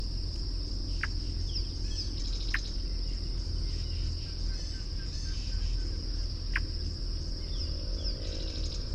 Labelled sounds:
Brown-crowned Tchagra (Tchagra australis)
- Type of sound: call
- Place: Naro Moru River Lodge, Kieni East, Nyeri County, Kenya
- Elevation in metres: 1900
- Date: 2022-11-17 14:00